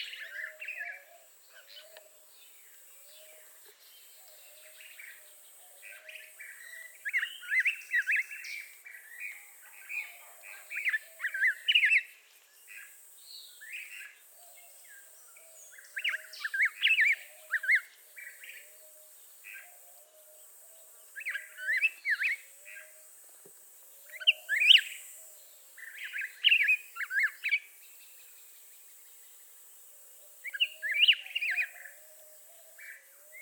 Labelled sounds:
Yellow Grosbeak (Pheucticus chrysopeplus)
- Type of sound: song